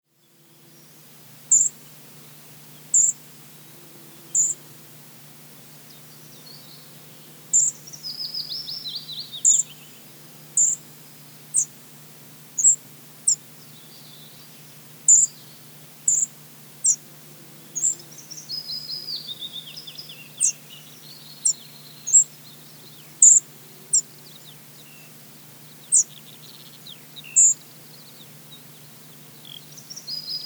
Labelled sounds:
Spotted Flycatcher (Muscicapa striata)
- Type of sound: song
- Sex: male
- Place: Molslaboratoriet, Ebeltoft, Syddjurs Municipality, Central Denmark Region, Denmark
- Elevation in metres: 40
- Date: 1980-05-18 09:30